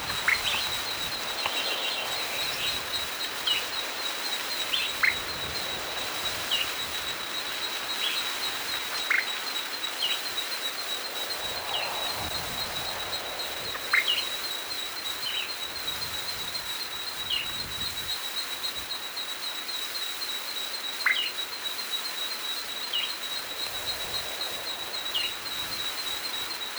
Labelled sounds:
Small-headed Elaenia (Elaenia sordida)